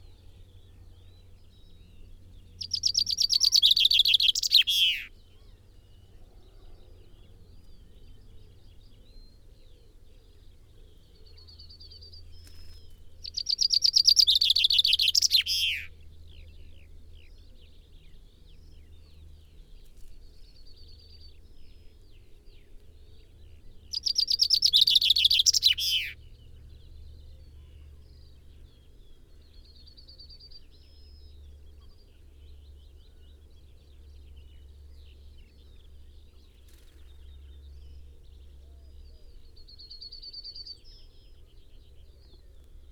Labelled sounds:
Common Chaffinch (Fringilla coelebs)
- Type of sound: song
- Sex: male
- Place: Ryedale District (near Helperthorpe), North Yorkshire, England, United Kingdom
- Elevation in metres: 80
- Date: 2013-06-29 06:40